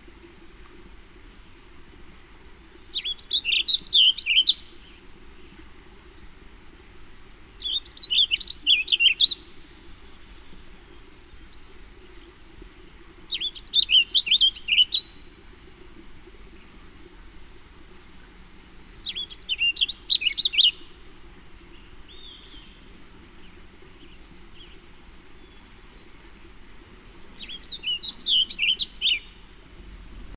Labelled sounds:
Warbling Vireo (Vireo gilvus)
- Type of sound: song